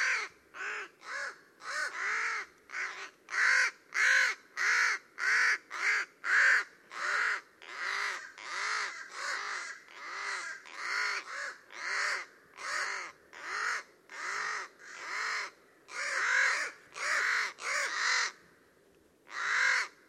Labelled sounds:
Hispaniolan Palm Crow (Corvus palmarum)
- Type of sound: call